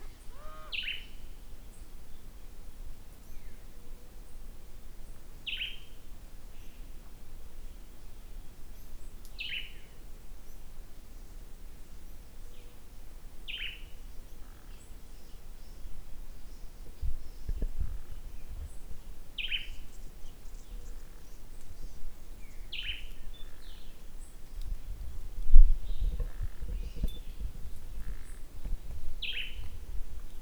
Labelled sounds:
Superciliated Wren (Cantorchilus superciliaris)
- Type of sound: call
- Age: adult
- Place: Puna, subida al cerro Zambapala, Guayaquil, Guayas, Ecuador
- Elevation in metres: 40
- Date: 2016-07-16 15:00
- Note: Arid scrub near dry woodland remnants